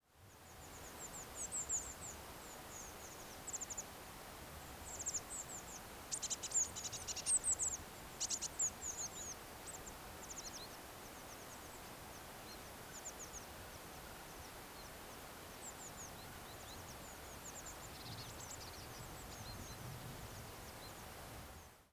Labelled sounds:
Great Tit (Parus major)
- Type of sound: call
- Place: Gäfner Höhe, Laterns, Vorarlberg, Austria
- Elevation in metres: 1800
- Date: 2021-10-20 13:35